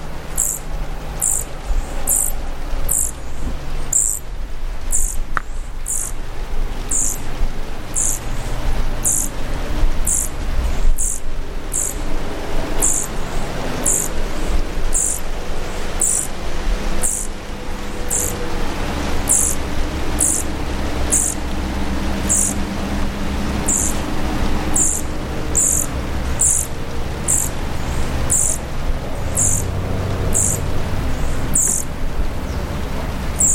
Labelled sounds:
Velvet-purple Coronet (Boissonneaua jardini)